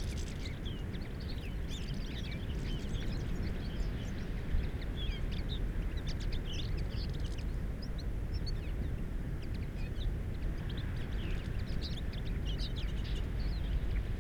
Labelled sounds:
European Goldfinch (Carduelis carduelis)